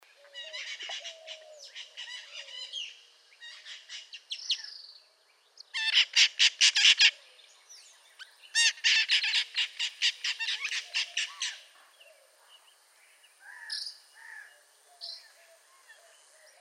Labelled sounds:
White-fronted Amazon (Amazona albifrons)
- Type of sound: call
- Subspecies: saltuensis
- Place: Las Cabras, Álamos, Sonora, Mexico
- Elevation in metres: 300
- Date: 2018-07-21 07:55
- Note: two birds in flight